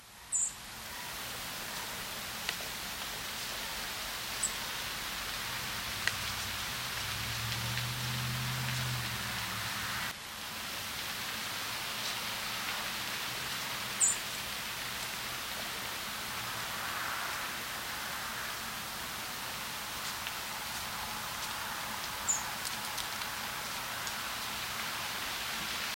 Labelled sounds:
White-throated Sparrow (Zonotrichia albicollis)
- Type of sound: call
- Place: Cut Bank, Glacier County, Montana, United States
- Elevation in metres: 1100
- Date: 2017-10-13 11:34